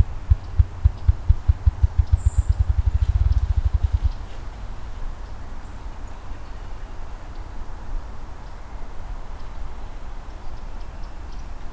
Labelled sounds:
Ruffed Grouse (Bonasa umbellus)
- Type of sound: drumming